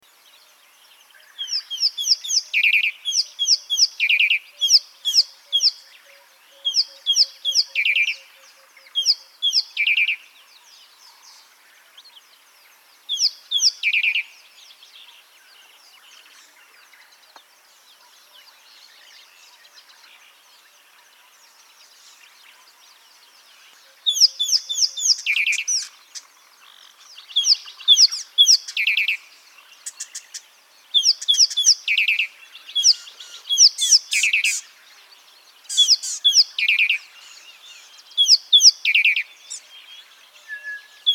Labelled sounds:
Rattling Cisticola (Cisticola chiniana)
- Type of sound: song
- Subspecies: campestris
- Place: Mkhuze Game Reserve, Kwazulu-Natal, South Africa
- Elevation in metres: 120
- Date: 2019-11-06 08:59